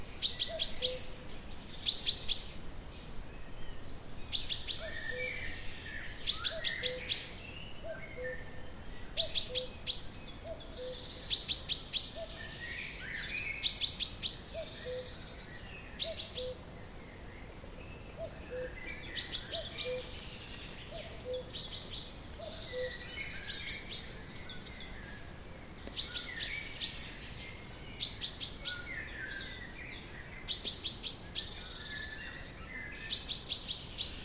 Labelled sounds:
Common Chaffinch (Fringilla coelebs)
- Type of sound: alarm call
- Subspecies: coelebs
- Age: adult
- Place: Letkés, Szob District, Pest County, Hungary
- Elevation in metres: 280
- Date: 2016-05-22 16:13
- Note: No modification. A Chaffinch was alarming in a mature deciduous woodland